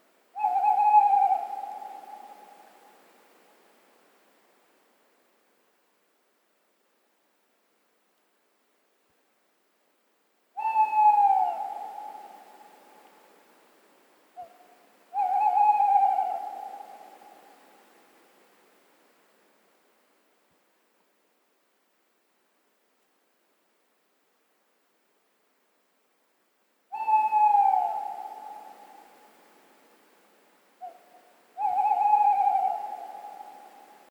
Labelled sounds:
Tawny Owl (Strix aluco)
- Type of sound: song